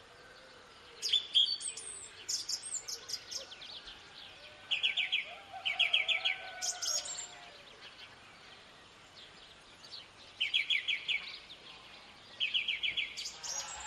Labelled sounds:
Song Thrush (Turdus philomelos)
- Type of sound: song